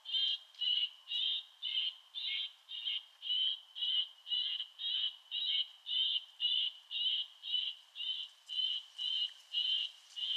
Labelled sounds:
Loggerhead Shrike (Lanius ludovicianus)